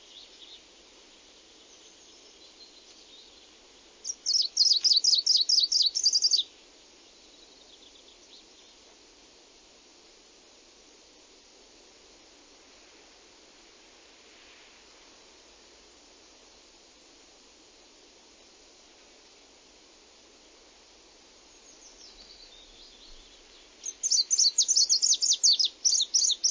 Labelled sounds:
Greenish Warbler (Phylloscopus trochiloides)
- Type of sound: song